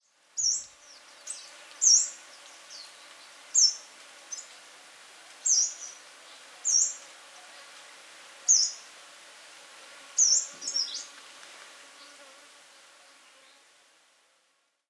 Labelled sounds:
Yellow-browed Warbler (Phylloscopus inornatus)
- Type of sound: call
- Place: Huay Laeng Royal Project, Wiang Kaen District, Chiang Rai, Thailand
- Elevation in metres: 950
- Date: 2023-01-01 12:39